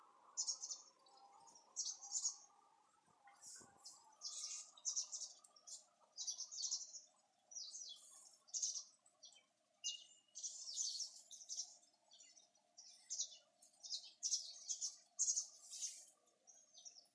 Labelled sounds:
White Wagtail (Motacilla alba)
- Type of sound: call
- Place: Baix Camp (near Cambrils), Tarragona, Catalunya, Spain
- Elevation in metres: 0
- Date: 2021-01-27 18:30
- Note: high-pass filtered at 2Khz; about 15 wagtails hiding in the foliage of a couple of trees near the harbour